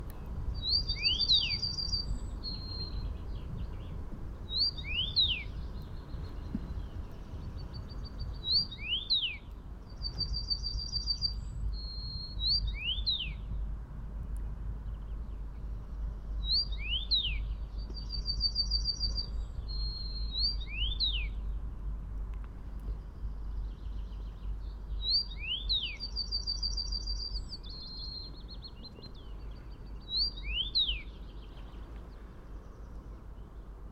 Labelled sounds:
Common Rosefinch (Carpodacus erythrinus)
- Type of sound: song
- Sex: male
- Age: adult
- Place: Kjul, Nittedal, Viken, Norway
- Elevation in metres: 110
- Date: 2021-05-22 10:20
- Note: +3 cy bird